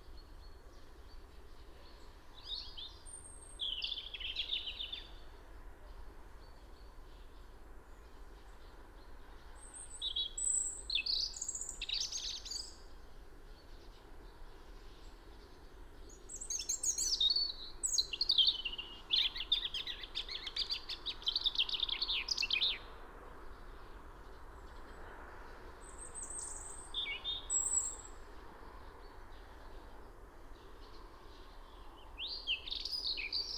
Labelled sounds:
European Robin (Erithacus rubecula)
- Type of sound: song